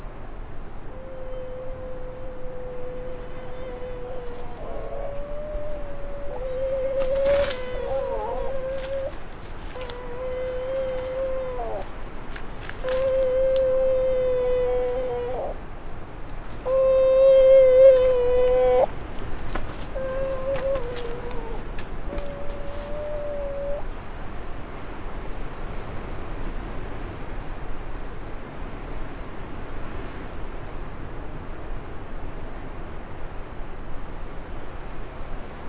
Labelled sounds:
Magenta Petrel (Pterodroma magentae)
- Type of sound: call, nocturnal flight call
- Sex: male
- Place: Sweetwater Conservation Covenant, Chatham Island, New Zealand
- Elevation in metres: 240
- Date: 2015-12-14 02:30
- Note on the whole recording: Two single males calling and a bit of flight call in the background